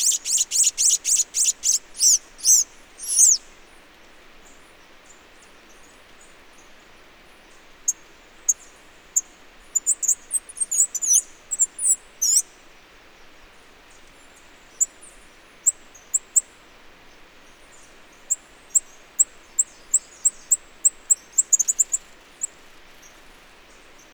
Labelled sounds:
Black-chinned Mountain Tanager (Anisognathus notabilis)